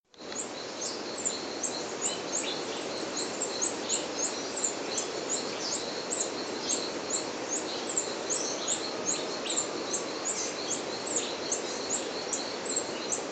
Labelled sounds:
Grey-chinned Hermit (Phaethornis griseogularis)
- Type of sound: song
- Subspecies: griseogularis
- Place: Santa María, Boyacá, Colombia
- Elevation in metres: 800
- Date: 2016-04-21 10:00